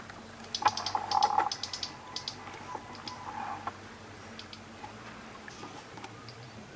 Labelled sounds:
Green Kingfisher (Chloroceryle americana)
- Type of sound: song
- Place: Condomínio Mansões do Araguaia - Nova Crixás, Goiás, Brazil
- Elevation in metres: 240
- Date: 2023-10-13 8:19